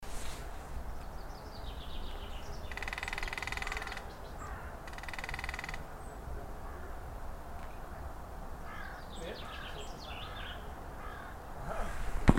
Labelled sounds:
Lesser Spotted Woodpecker (Dryobates minor)
- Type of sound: drumming
- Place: Seedorf, Uri, Uri, Switzerland
- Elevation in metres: 440
- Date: 2017-02-27 10:30